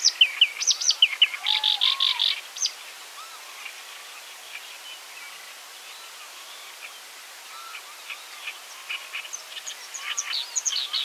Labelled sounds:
Black-browed Reed Warbler (Acrocephalus bistrigiceps)
- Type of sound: song